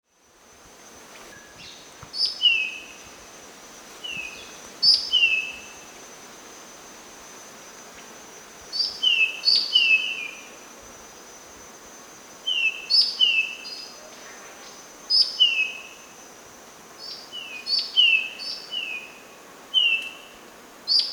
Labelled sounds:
Dusky Tit (Melaniparus funereus)
- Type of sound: call
- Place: Zimmerman Plot, Kakamega Forest, Kenya
- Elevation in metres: 1600
- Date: 2017-03-29 11:00